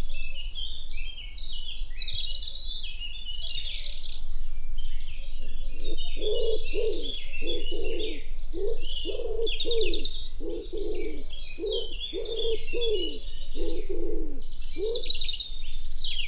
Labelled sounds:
Common Wood Pigeon (Columba palumbus)
- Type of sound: song